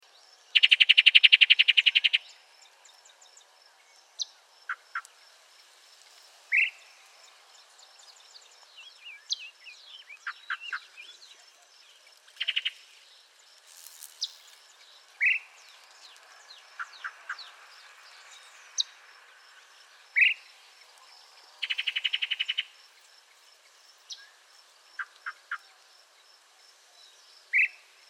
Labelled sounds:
Yellow-breasted Chat (Icteria virens)
- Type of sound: song
- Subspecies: auricollis
- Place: Alamos, Sonora, Mexico
- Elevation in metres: 300
- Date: 2019-07-25 17:55